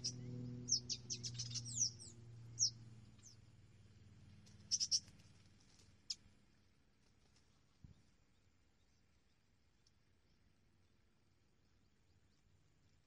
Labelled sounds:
Black-headed Weaver (Ploceus melanocephalus)